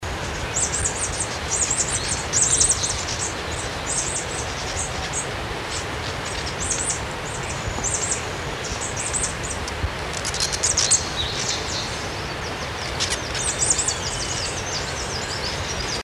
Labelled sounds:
Tawny-rumped Tyrannulet (Phyllomyias uropygialis)
- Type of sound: call, chase call
- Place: Imbabura: Intag: Laguna Cuicocha-Apuela road, Ecuador
- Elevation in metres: 3050
- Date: 1995-01-09 06:46